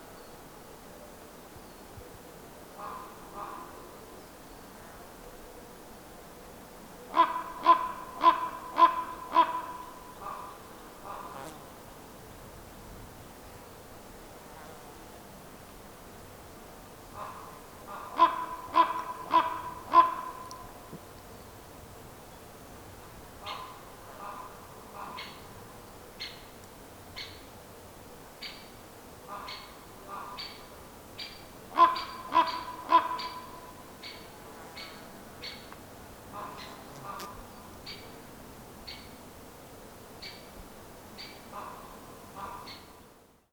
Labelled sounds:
Northern Raven (Corvus corax)
- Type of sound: call